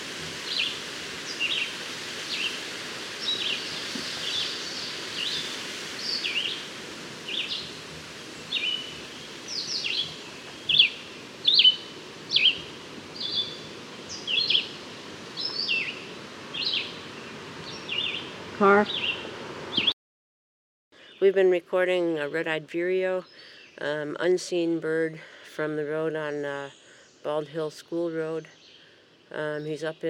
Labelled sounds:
Red-eyed Vireo (Vireo olivaceus)